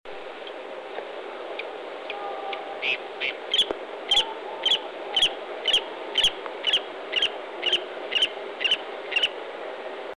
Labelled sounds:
Orange-breasted Thornbird (Phacellodomus ferrugineigula)
- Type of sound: song
- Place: PE Juquery - Franco da Rocha, SP, Brazil
- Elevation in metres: 760